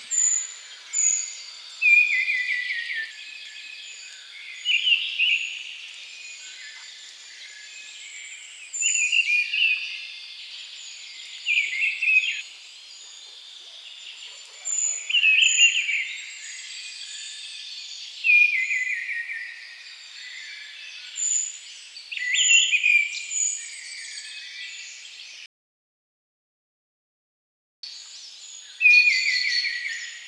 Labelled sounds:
Mistle Thrush (Turdus viscivorus)
- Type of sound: song
- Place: Hagenheimer Wald near Hofstetten, Landsberg /Lech, Oberbayern, Bayern, Germany
- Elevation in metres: 700
- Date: 0216-04-10 06:28